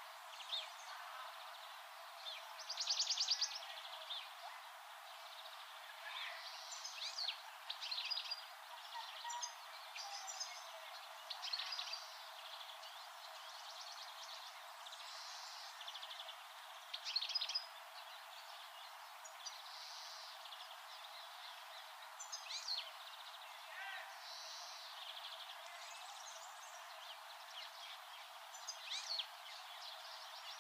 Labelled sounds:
Western Bonelli's Warbler (Phylloscopus bonelli)